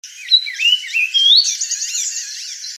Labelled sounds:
Yunnan Fulvetta (Alcippe fratercula)
- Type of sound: song
- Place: Tambon Tha Sala, Amphoe Phu Ruea, Chang Wat Loei, Thailand
- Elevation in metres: 1500
- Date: 2017-01-13 08:30